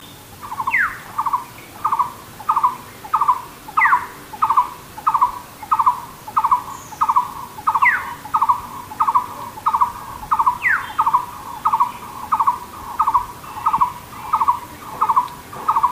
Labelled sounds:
Blue-throated Barbet (Psilopogon asiaticus)
- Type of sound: call
- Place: Narendrapur, West Bengal, India
- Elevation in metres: 00
- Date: 2012-03-10
- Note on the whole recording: Many bluethroated barbets calling together on a sunny day